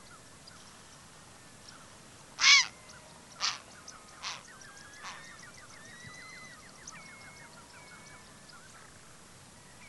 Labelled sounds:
Grey Heron (Ardea cinerea)
- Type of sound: call
- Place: Coddstown, Wexford, County Wexford, Ireland
- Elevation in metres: 0
- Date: 2022-05-07 02:00